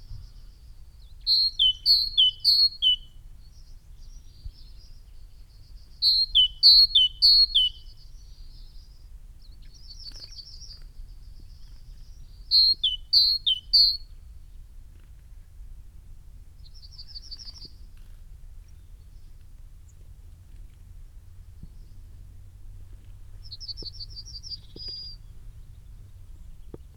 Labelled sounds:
Great Tit (Parus major)
- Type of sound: call